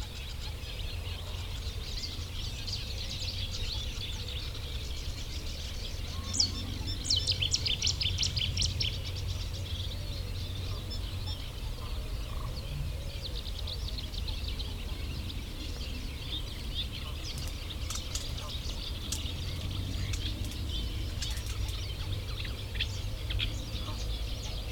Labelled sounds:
Eurasian Reed Warbler (Acrocephalus scirpaceus)
- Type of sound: song